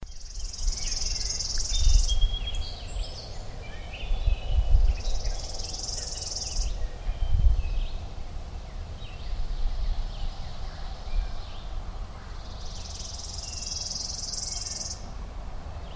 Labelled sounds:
Chipping Sparrow (Spizella passerina)
- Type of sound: song
- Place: Millbury, Worcester, Massachusetts, United States
- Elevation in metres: 170
- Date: 2013-06-27 09:30
- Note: Called it in to see what it was and was hoping for Worm-eating Warbler. Reacted to playback of both the Chipping Sparrow and Worm-eating